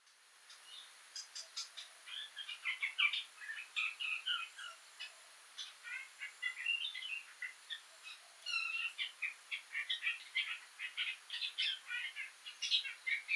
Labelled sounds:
Thick-billed Warbler (Arundinax aedon)
- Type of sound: song
- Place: Ban Khounkeo, Phou Hin Poun NPA, Khammouane, Laos
- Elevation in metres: 220
- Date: 2020-11-21 07:00
- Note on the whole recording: Soft song by a bird on migration or in winter quarters